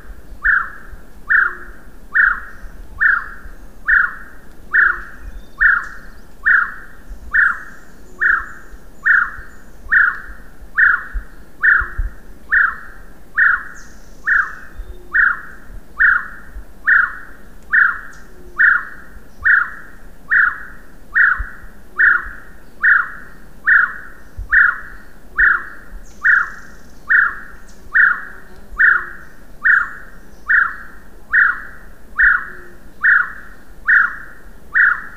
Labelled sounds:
Tawny-breasted Tinamou (Nothocercus julius)
- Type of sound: song